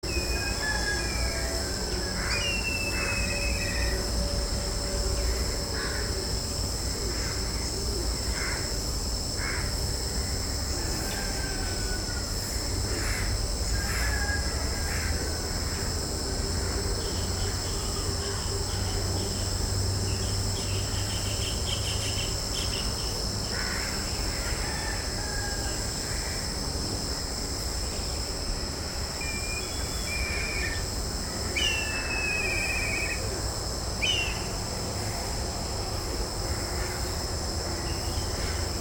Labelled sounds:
Black Kite (Milvus migrans)
- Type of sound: song
- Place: Bardez (near Calangute), North Goa, Goa, India
- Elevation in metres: 10
- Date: 2013-11-30 05:30